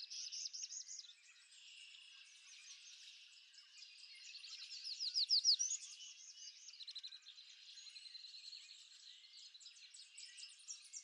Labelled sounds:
Northern Parula (Setophaga americana)
- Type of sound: song